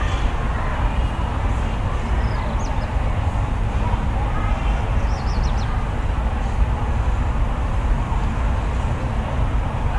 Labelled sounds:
Black Redstart (Phoenicurus ochruros)
- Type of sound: call
- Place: São Nicolau (near Lisboa), Lisbon, Lisboa, Portugal
- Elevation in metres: 10
- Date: 2022-04-23 20:25